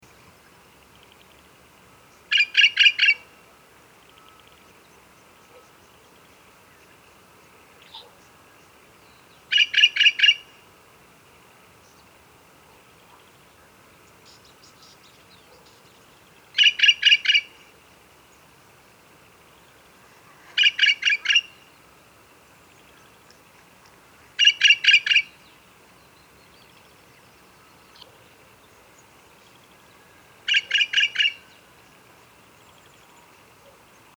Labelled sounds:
Grey Currawong (Strepera versicolor)
- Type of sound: call, song
- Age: adult
- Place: Bakers Beach, Tasmania, Australia
- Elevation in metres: 10
- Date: 2020-07-29 10:30